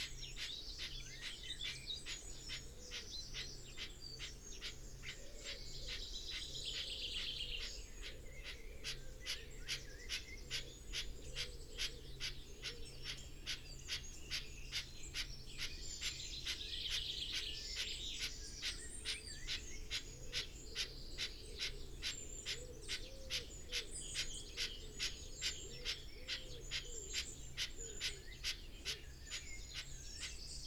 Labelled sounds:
Red-legged Partridge (Alectoris rufa)
- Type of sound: call